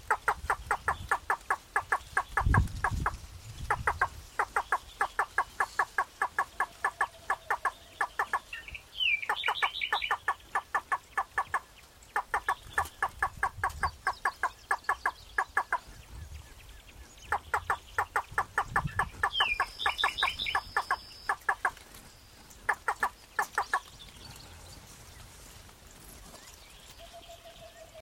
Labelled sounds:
Slender-billed Flufftail (Sarothrura watersi)
- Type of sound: song